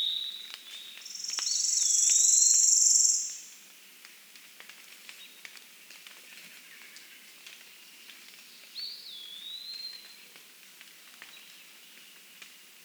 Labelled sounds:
Worm-eating Warbler (Helmitheros vermivorum)
- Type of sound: song